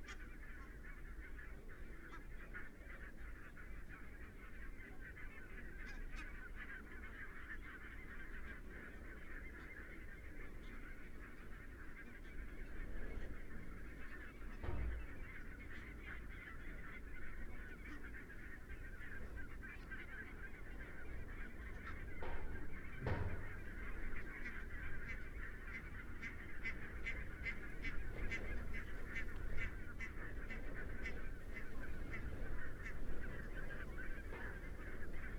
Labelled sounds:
Barnacle Goose (Branta leucopsis)